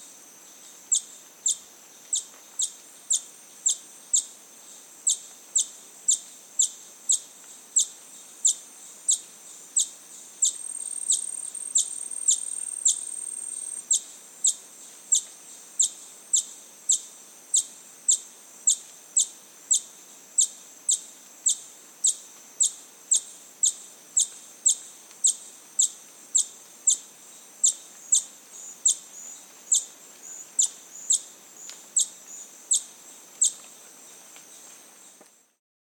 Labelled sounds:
Long-tailed Hermit (Phaethornis superciliosus)
- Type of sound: song